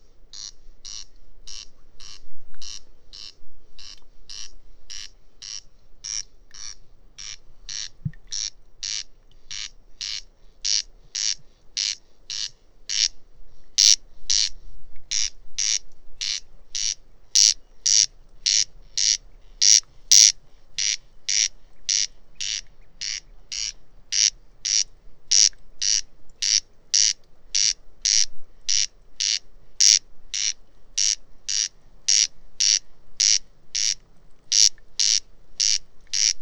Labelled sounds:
Corn Crake (Crex crex)
- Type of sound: call, song
- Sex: male
- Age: adult
- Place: Tory Island, County Donegal, County Donegal, Ireland
- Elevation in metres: 10
- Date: 2023-06-17 23:30